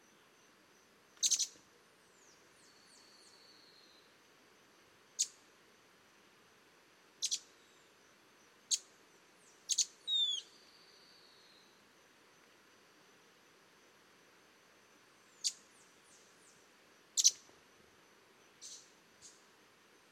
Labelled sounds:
Spot-winged Antbird (Myrmelastes leucostigma)
- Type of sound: call
- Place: Quebrada Mishquiyacu, Moyobamba, San Martin, Peru
- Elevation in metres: 1100
- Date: 2015-07-29 08:00